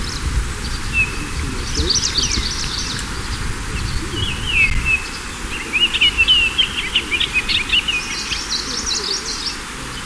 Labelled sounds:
Grey-headed Bullfinch (Pyrrhula erythaca)
- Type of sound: call
- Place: Ganggongling Pass, Jiuzhaigou-Songpan highway, Sichuan, China
- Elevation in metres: 3600
- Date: 2015-05-31 10:30